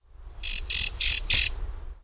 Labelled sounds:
Sardinian Warbler (Curruca melanocephala)
- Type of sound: alarm call
- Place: Lucciana, Haute-Corse, Corse, France
- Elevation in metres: 0
- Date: 2011-04-04 07:00